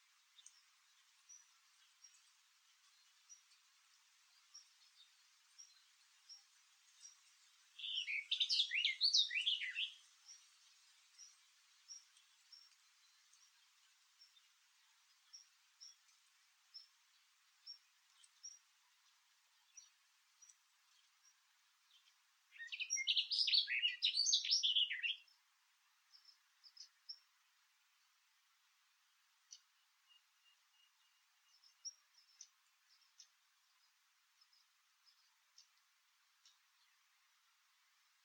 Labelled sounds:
Barred Warbler (Curruca nisoria)
- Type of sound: song